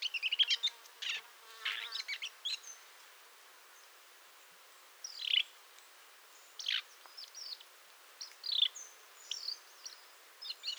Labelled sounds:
House Wren (Troglodytes aedon)